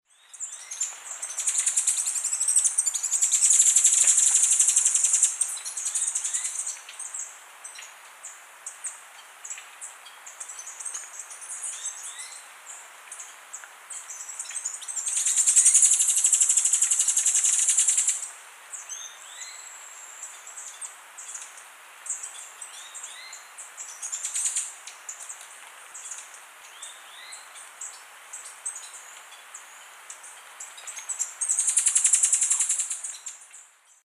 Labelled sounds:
Western Hemispingus (Hemispingus ochraceus)
- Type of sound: duet
- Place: Santo Domingo: Chiriboga road at 1800-1900 m, Ecuador
- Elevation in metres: 1800
- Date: 1998-05-09